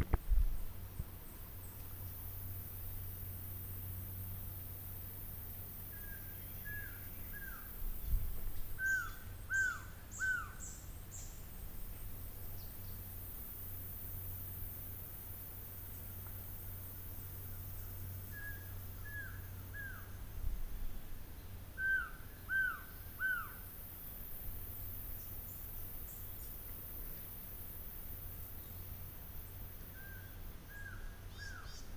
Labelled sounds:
Black-throated Trogon (Trogon rufus)
- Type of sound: song